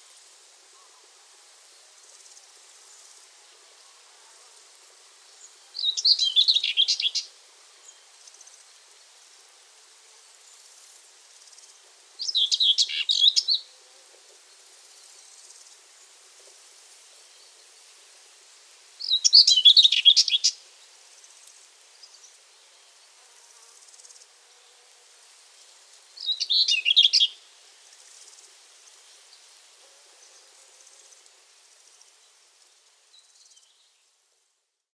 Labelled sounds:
Common Whitethroat (Curruca communis)
- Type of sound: song